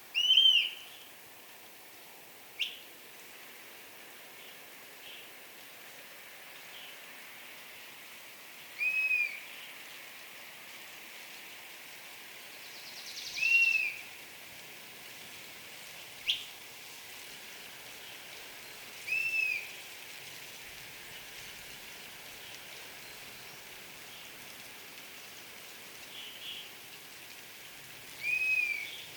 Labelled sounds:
Dusky-capped Flycatcher (Myiarchus tuberculifer)
- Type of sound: call